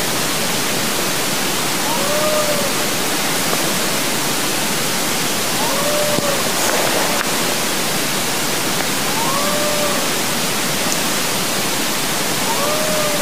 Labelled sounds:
Black-throated Loon (Gavia arctica)